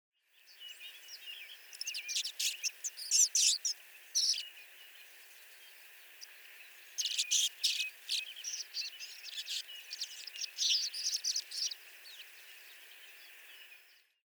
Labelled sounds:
Tree Swallow (Tachycineta bicolor)
- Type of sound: call
- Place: Laudholm Farms, Wells, Maine, United States
- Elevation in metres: 10
- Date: 2012-05-18 07:04
- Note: pair fighting over perch